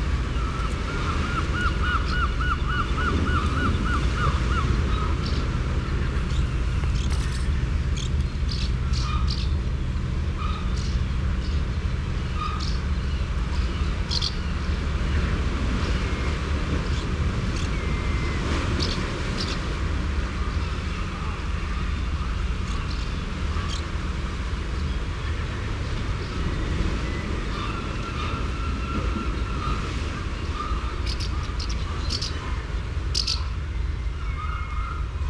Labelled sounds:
Common House Martin (Delichon urbicum)